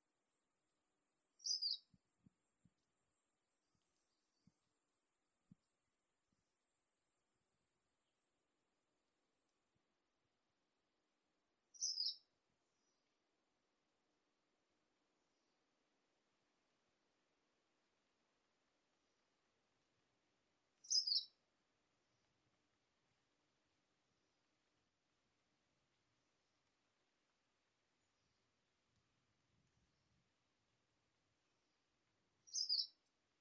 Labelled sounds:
Davison's Leaf Warbler (Phylloscopus intensior)